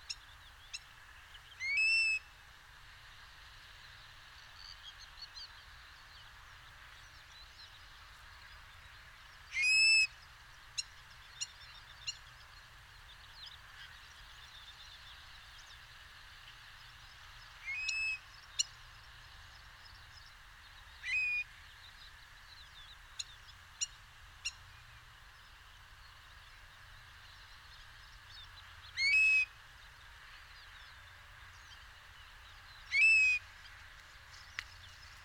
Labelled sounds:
Eurasian Stone-curlew (Burhinus oedicnemus)